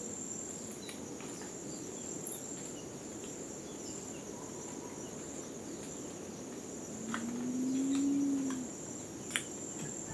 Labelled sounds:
Pacific Imperial Pigeon (Ducula pacifica)
- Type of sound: call